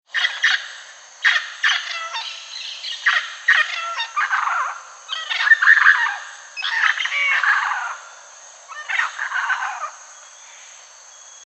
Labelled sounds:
Red-lored Amazon (Amazona autumnalis)